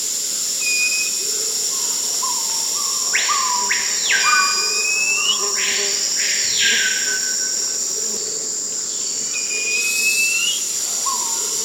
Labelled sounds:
White-masked Antbird (Pithys castaneus)
- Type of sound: call
- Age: adult
- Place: San Lorenzo, Loreto, Peru
- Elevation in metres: 160
- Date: 2022-11-06 11:00
- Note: cut from XC763995